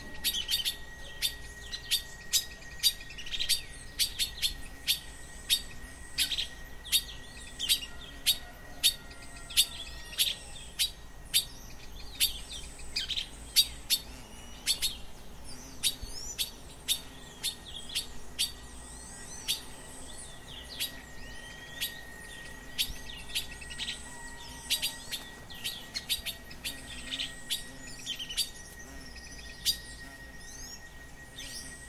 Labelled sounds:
Silver-beaked Tanager (Ramphocelus carbo)
- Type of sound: call
- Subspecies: carbo
- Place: Pousada Novo Airão, Amazonas, Brazil
- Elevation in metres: 50
- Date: 2017-09-10 06:00